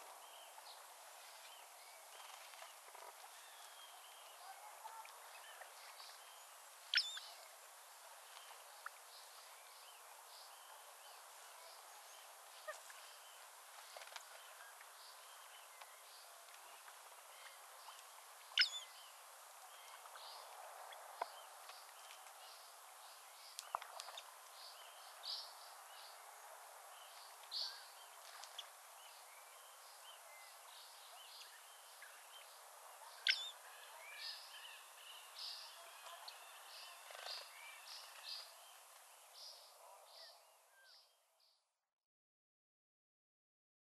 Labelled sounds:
Spectacled Tyrant (Hymenops perspicillatus)
- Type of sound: call